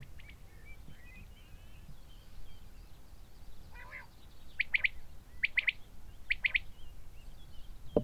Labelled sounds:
Common Quail (Coturnix coturnix)
- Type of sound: song
- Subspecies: conturbans
- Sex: male
- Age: adult
- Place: CAC3, São Bartolomeu de Regatos, Portugal
- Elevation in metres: 260
- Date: 2023-07-21 17:25